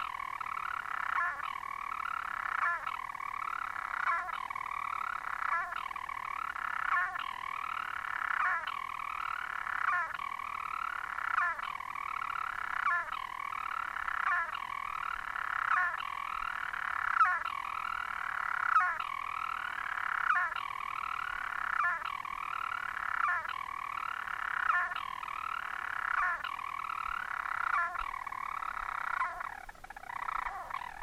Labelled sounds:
European Storm Petrel (Hydrobates pelagicus)
- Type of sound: song